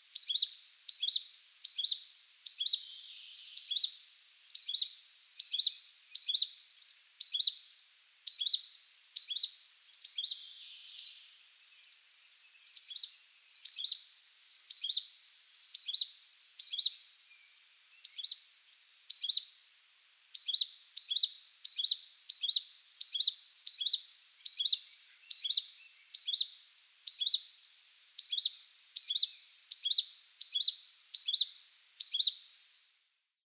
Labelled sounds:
Hume's Leaf Warbler (Phylloscopus humei)
- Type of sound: call